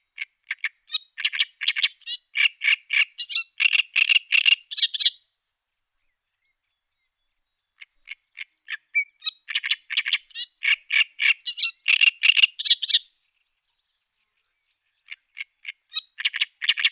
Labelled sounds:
Great Reed Warbler (Acrocephalus arundinaceus)
- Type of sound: song